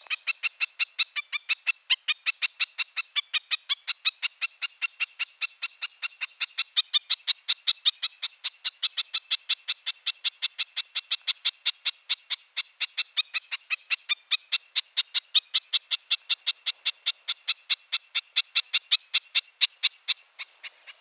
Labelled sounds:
Black-necked Stilt (Himantopus mexicanus)